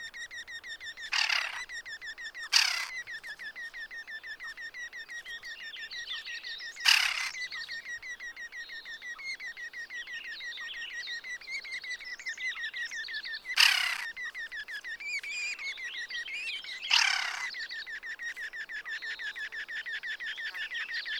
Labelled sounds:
Williamson's Sapsucker (Sphyrapicus thyroideus)